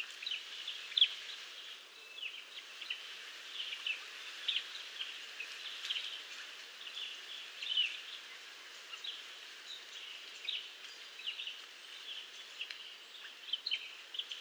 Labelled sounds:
Grey Silky-flycatcher (Ptiliogonys cinereus)
- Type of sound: call